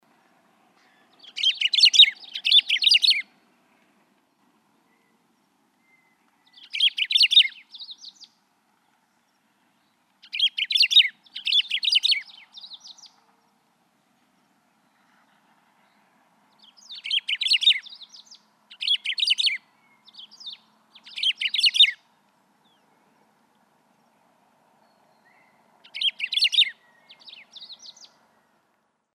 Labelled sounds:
Black-throated Saltator (Saltatricula atricollis)
- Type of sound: Song
- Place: Chapada dos Guimarães. Road to Água Fria., Brazil
- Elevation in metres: 400
- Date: 2000-08-30 08:03